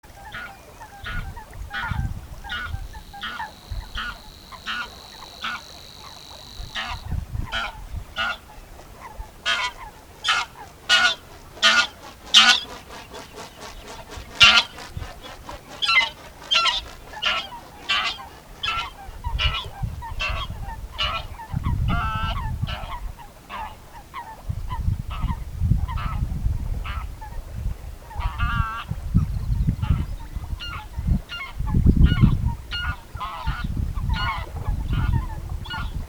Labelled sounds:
Greylag Goose (Anser anser)
- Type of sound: flight call
- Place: Priyutnenskiy rayon, Respublika Kalmykiya, Russian Federation
- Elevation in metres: 10
- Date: 2017-04-13 09:00